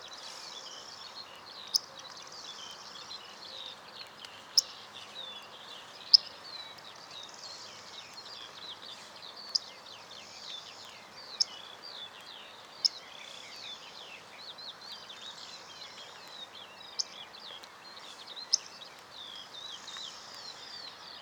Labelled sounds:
Corn Bunting (Emberiza calandra)